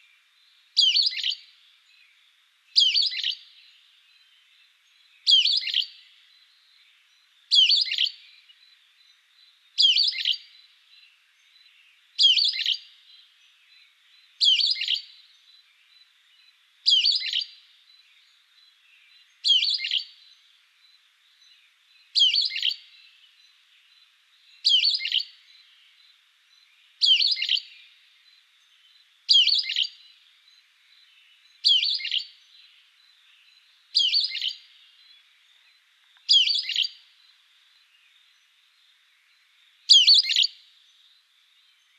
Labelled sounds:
Sulphur-bellied Flycatcher (Myiodynastes luteiventris)
- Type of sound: dawn song